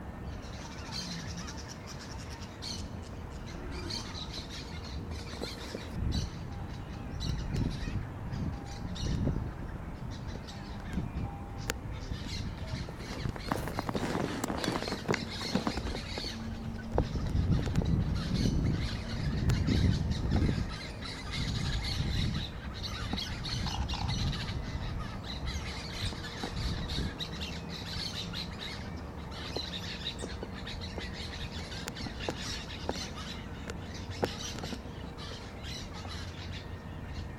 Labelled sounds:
Yellow-chevroned Parakeet (Brotogeris chiriri)
- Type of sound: call
- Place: Parque das Nacoes Indigenas, Campo Grande, Mato Grosso do Sul, Brazil
- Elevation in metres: 550
- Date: 2016-11-06 14:00
- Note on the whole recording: Loose flock hanging out in a grove in urban parkland. Interfering sounds spliced out